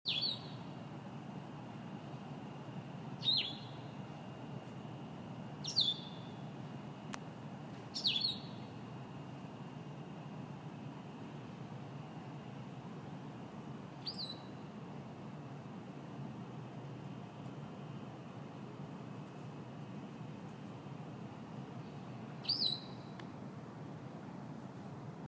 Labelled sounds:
Blue-headed Vireo (Vireo solitarius)
- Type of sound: song
- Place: LSU campus, Baton Rouge, EBR parish, Louisiana, United States
- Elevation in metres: 10
- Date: 2015-11-19 10:00